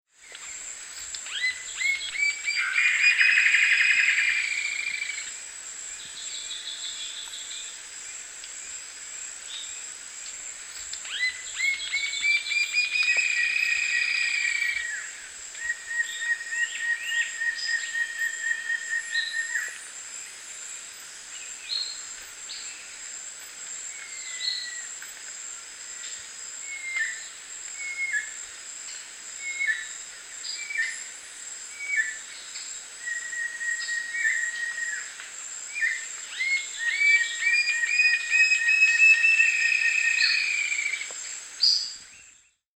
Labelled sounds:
Bluish-fronted Jacamar (Galbula cyanescens)
- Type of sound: song
- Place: Peruvian side of R’o Javar’ near Reserva Natural Palmar’, Loreto, Peru
- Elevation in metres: 50
- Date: 2010-08-06 16:00